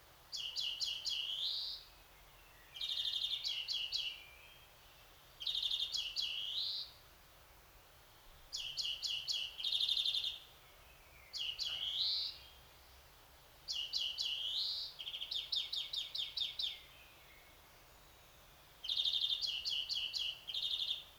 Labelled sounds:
European Greenfinch (Chloris chloris)
- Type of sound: song